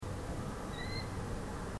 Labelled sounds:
Little Grebe (Tachybaptus ruficollis)
- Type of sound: flight call, nocturnal flight call
- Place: Mecklenburg-Vorpommern (near Greifswald), Mecklenburg-Vorpommern, Germany
- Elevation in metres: 0
- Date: 2017-04-01 02:00
- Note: Just a single call during nocturnal recording